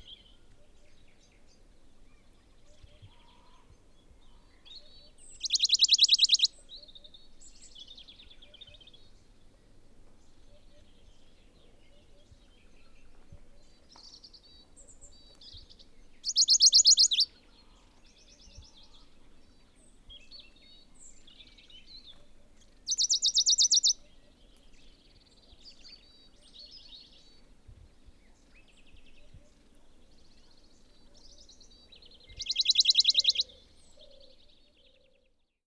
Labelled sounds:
Western Bonelli's Warbler (Phylloscopus bonelli)
- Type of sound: song